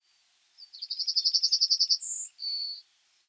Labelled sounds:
Yellowhammer (Emberiza citrinella)
- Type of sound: song
- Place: Landkreis Vorpommern-Greifswald (near Rossin), Mecklenburg-Vorpommern, Germany
- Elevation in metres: 10
- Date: 2020-07-17 04:00